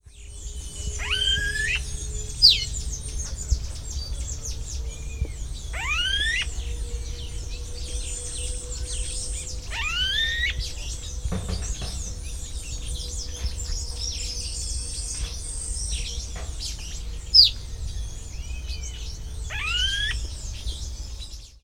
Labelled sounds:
Smooth-billed Ani (Crotophaga ani)
- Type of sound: call
- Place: Iracema Falls, Presidente Figuereido, AM, Brazil
- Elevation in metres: 120
- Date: 2016-11-02 05:30
- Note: An adult with the young bird in the hotel premises